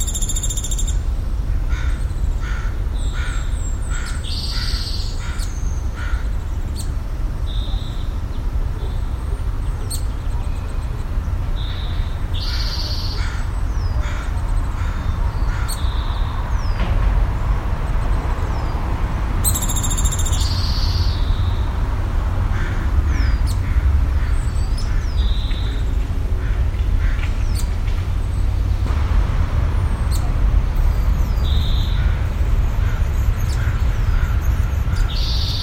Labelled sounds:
Downy Woodpecker (Dryobates pubescens)